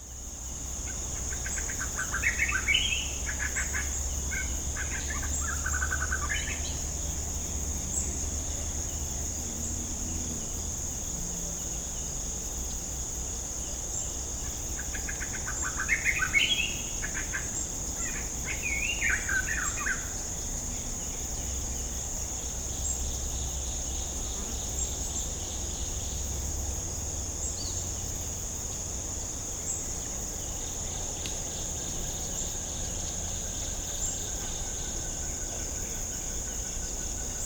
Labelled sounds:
Little Greenbul (Eurillas virens)
- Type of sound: song
- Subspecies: virens
- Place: Mabira Forest Pond, Uganda
- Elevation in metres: 1200
- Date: 2013-12-01 09:30